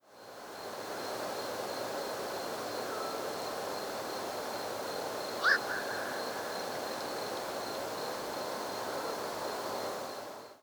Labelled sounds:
Eurasian Scops Owl (Otus scops)
- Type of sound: nocturnal flight call
- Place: Tarnos, Landes, Nouvelle-Aquitaine, France
- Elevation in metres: 40
- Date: 2023-05-27 00:20